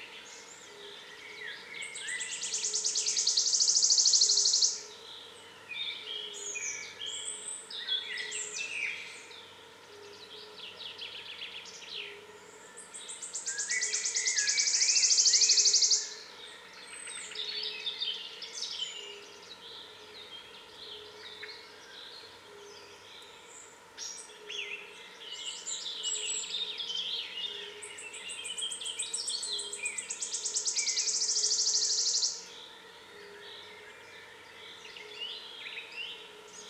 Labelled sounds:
Wood Warbler (Phylloscopus sibilatrix)
- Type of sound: song